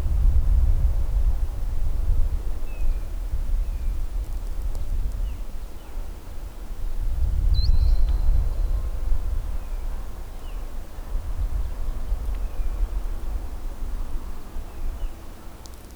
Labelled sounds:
Curve-billed Tinamou (Nothoprocta curvirostris)
- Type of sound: song
- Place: Calacali, 1.5Km desde la "Y a Moraspungo, Hacienda grande Amarilla, Ecuador
- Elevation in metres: 3000
- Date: 2022-12-15 07:55